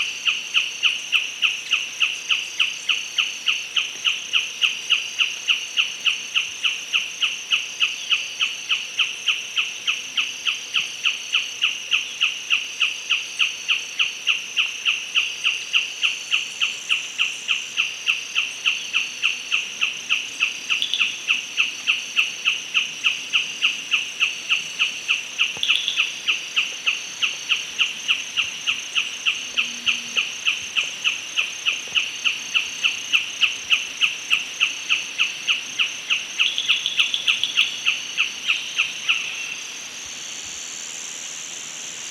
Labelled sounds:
White-crowned Tapaculo (Scytalopus atratus)
- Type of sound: song